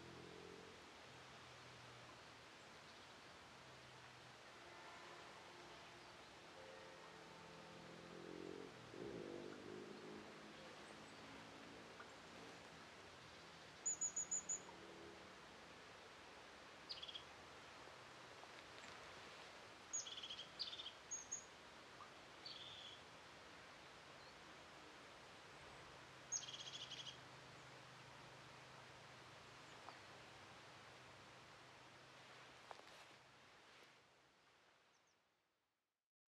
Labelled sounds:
European Crested Tit (Lophophanes cristatus)